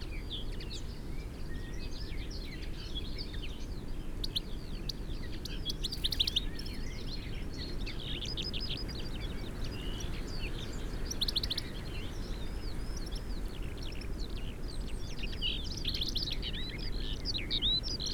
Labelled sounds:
European Goldfinch (Carduelis carduelis)